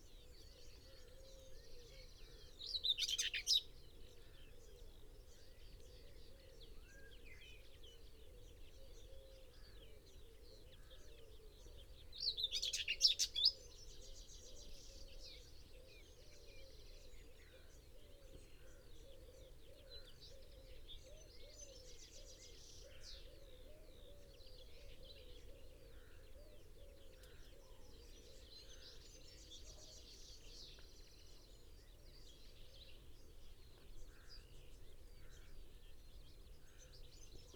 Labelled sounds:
Common Whitethroat (Curruca communis)